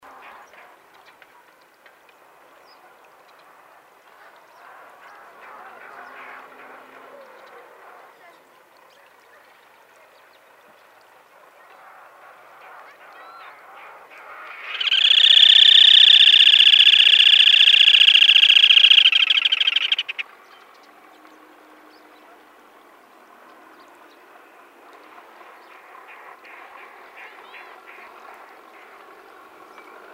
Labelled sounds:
Black-tailed Crake (Zapornia bicolor)
- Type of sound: call, song
- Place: Thimphu Marsh, Thimphu, Bhutan
- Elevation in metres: 2400
- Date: 2012-11-05 16:00
- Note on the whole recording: At least two birds seen in this small marshy area in the middle of town. Don't know how long it will still be here as development continues apace in Bhutan much to the detriment of the wildlife. After walking through the marsh for a while some playback lead us down slope to the edge where a small gap in the foliage let us see the two birds poke their heads out and cross the small gap